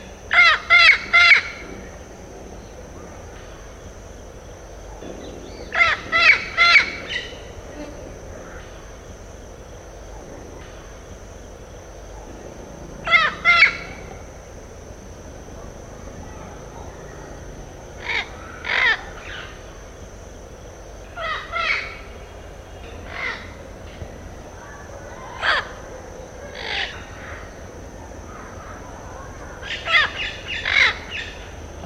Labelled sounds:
Turquoise-fronted Amazon (Amazona aestiva)
- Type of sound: song
- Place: Bonito, Bonito, Mato Grosso do Sul, Brazil
- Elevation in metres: 340
- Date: 2023-07-21 16:50